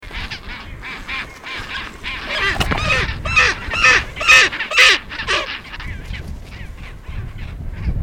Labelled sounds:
Brown Skua (Stercorarius antarcticus)
- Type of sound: call
- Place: Robert Point, Antarctica
- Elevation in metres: 10
- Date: 2018-01-01 15:00
- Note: One pair (with one egg and one recently hatched chick); one bird alarmed when a third skua flew by